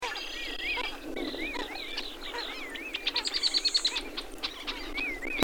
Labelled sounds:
Blåvingeand (Anas discors)
- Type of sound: call
- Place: 3 km south of Fishing Lake, SK, Canada
- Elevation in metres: 3
- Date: 2013-05-21 07:38